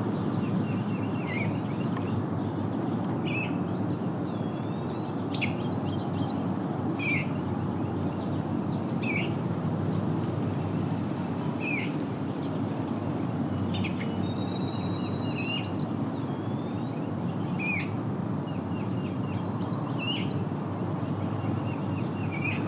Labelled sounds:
Summer Tanager (Piranga rubra)
- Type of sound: call, song
- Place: Prairie Center (near Olathe), Johnson County, Kansas, United States
- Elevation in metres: 300
- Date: 2017-05-15 07:42
- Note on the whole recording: Natural song (fragments?) and interspersed typical calls from unseen bird in wooded grove adjacent to main trail. Signal amplified several dB. Noise below 100Hz filtered